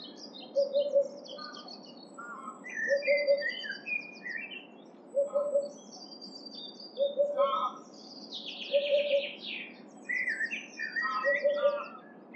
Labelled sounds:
Eurasian Hoopoe (Upupa epops)
- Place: Oder-Spree (near Storkow (Mark)), Brandenburg, Germany
- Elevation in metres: 40
- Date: 2022-05-06 05:38